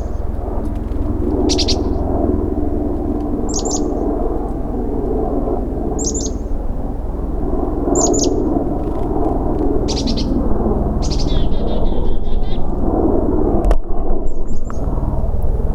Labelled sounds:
Black-capped Chickadee (Poecile atricapillus)